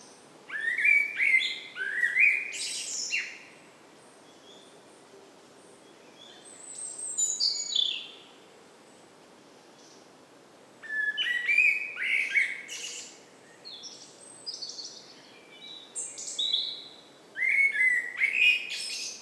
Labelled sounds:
Common Blackbird (Turdus merula)
- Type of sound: song